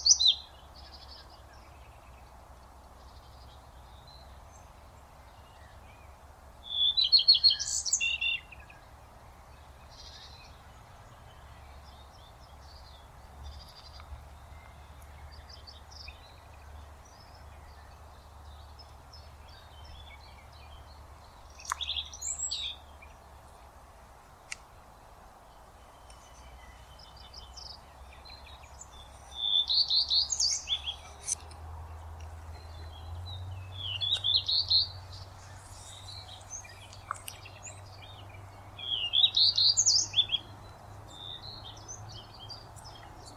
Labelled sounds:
Common Redstart (Phoenicurus phoenicurus)